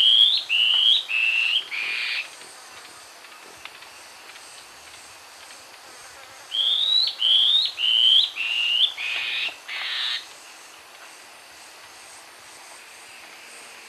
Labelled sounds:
White-throated Antbird (Oneillornis salvini)